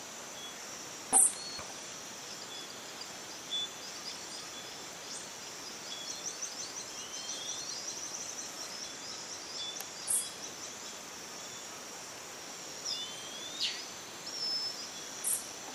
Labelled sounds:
Black-faced Dacnis (Dacnis lineata)
- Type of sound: call
- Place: Ponte dos incapazes, Porto Velho, Rondônia, Brazil
- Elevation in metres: 90
- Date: 2023-08-05 9:02